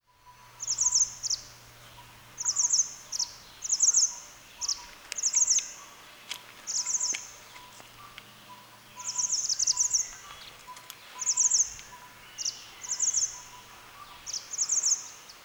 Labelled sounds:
Grey-chinned Minivet (Pericrocotus solaris)
- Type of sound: call
- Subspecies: montanus
- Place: Telecom loop. Fraser's Hill (Bukit Fraser), Pahang, Malaysia
- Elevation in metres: 1300
- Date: 2017-01-20 08:47